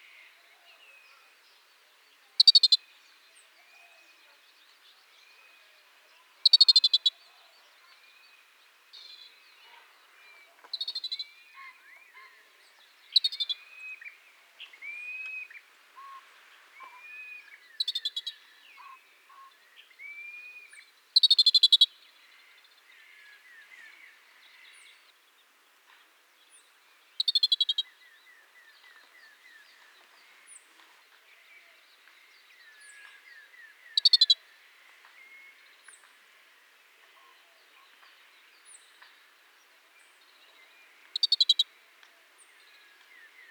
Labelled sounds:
Grey-capped Greenfinch (Chloris sinica)
- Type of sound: call